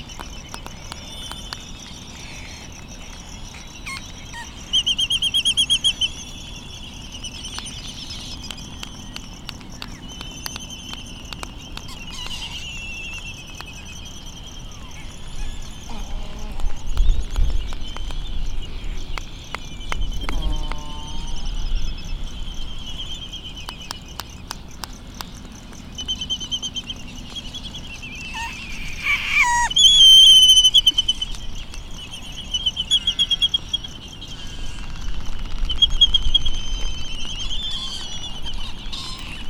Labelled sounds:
Laysan Albatross (Phoebastria immutabilis)